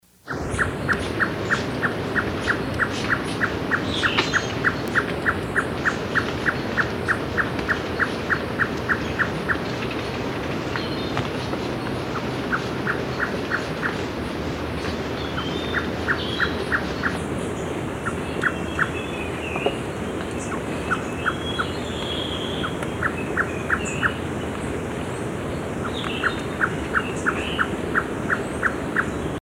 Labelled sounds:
Blackish Tapaculo (Scytalopus latrans)
- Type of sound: song
- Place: Napo: 'Cabañas San Isidro', 1-2 km SW Cosanga, Ecuador
- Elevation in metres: 2100
- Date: 1997-03-11 17:35